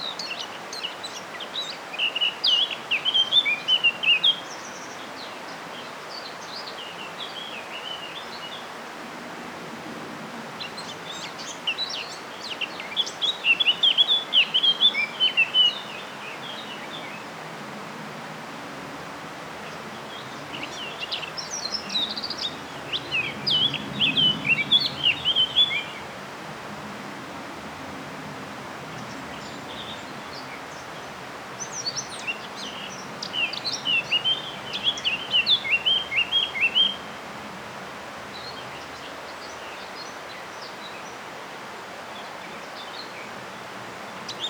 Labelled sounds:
Eurasian Blackcap (Sylvia atricapilla)
- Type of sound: song